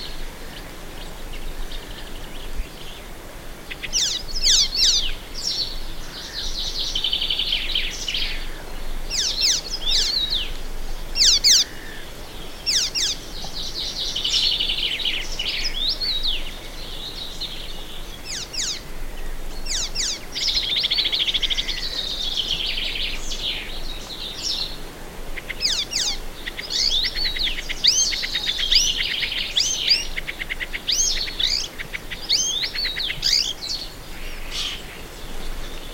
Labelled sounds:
Icterine Warbler (Hippolais icterina)
- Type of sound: song